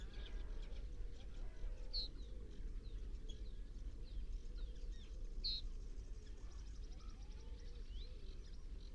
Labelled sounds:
Common Reed Bunting (Emberiza schoeniclus)
- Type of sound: call, flight call
- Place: Tacumshin Lake (East End), County Wexford, Ireland
- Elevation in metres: 0
- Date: 2022-07-09 07:00